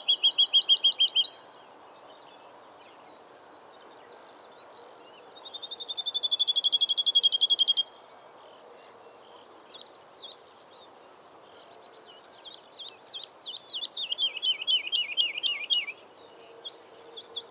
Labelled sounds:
Woodlark (Lullula arborea)
- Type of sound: song